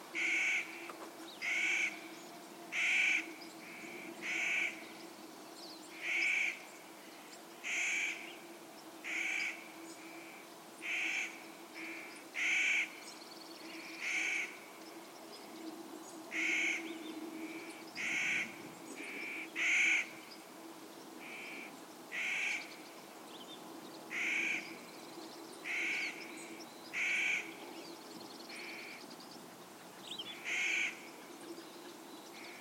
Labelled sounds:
Clark's Nutcracker (Nucifraga columbiana)
- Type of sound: call
- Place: Gallatin National Forest (near Gardiner), Park County, Montana, United States
- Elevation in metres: 2500
- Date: 2014-07-29 07:00